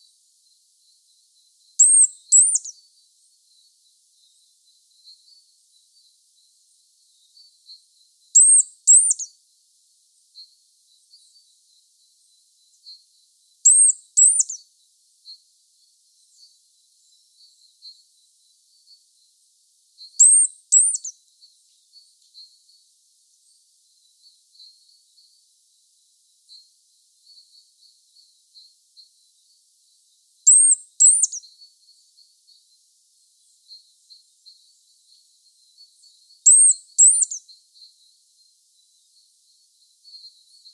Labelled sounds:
Tawny-rumped Tyrannulet (Phyllomyias uropygialis)
- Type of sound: song